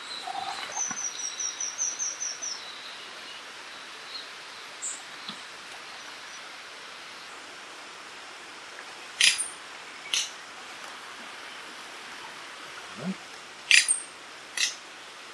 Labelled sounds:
Pin-tailed Manakin (Ilicura militaris)
- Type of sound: song
- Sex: male
- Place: Antonina, Parana Pousada Vila Flor Sede Orninthos, Brazil
- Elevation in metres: 70
- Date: 2019-04-14 8:45